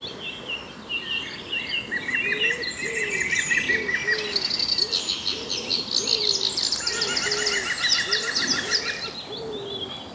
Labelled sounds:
European Green Woodpecker (Picus viridis)
- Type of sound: call
- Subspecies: viridis
- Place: Straws Bridge, Ilkeston, Derbyshire, England, United Kingdom
- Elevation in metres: 50
- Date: 2010-05-19 06:30
- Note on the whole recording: Recorded using a Sony HDR-CX105 camcorder. Edited using Audacity; normalised, noise removal and high pass filter